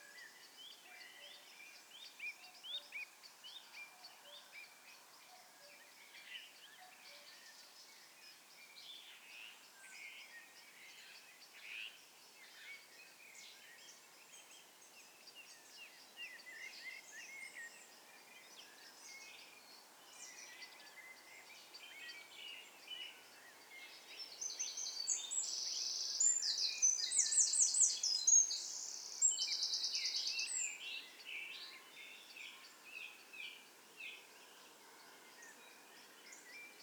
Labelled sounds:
Eurasian Wren (Troglodytes troglodytes)
- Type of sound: song